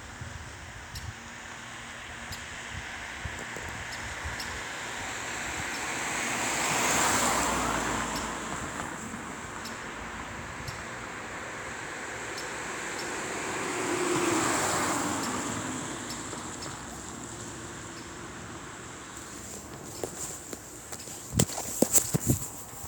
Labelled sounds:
Great Spotted Woodpecker (Dendrocopos major)
- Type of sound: call